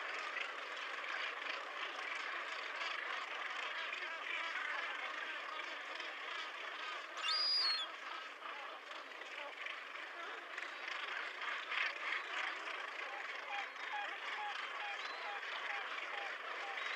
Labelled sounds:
Great Black-backed Gull (Larus marinus)
- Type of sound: begging call
- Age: juvenile
- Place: Great Saltee Island, Wexford, County Wexford, Ireland
- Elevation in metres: 20
- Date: 2022-07-10 11:00
- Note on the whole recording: Two chicks with some downy feathers remaining but almost ready to fledge. One of the adults was sitting nearby and both chicks were intermittently nudging and begging